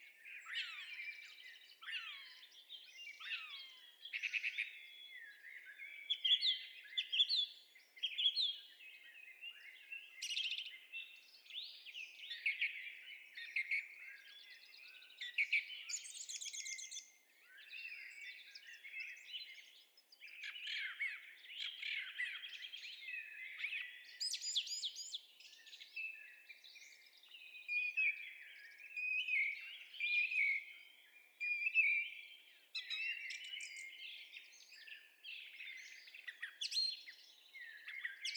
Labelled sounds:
Song Thrush (Turdus philomelos)
- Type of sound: song